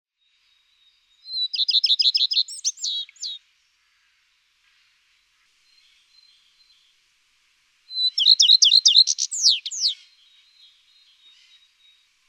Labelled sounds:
Common Redstart (Phoenicurus phoenicurus)
- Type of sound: song
- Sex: male
- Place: Warszawa, Warszawa, mazowieckie, Poland
- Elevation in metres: 100
- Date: 2018-04-26 07:44